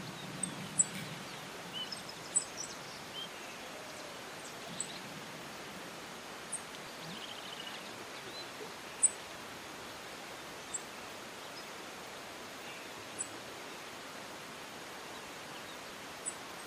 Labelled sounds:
Yellow Cardinal (Gubernatrix cristata)
- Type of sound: call
- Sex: female
- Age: adult
- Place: Parque Estadual do Esphinillo Barra do Quaraí, Brazil
- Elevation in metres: 70
- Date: 2021-11-03 17:45